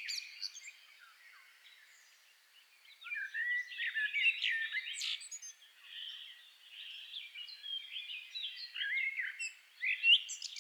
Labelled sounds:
Common Blackbird (Turdus merula)
- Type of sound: song